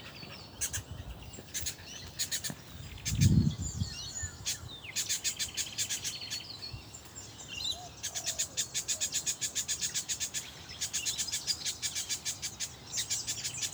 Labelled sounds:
Brown Honeyeater (Lichmera indistincta)
- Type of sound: call
- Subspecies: ocularis
- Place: Aspley, Brisbane City, Queensland, Australia
- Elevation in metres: 30
- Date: 2019-10-26 06:59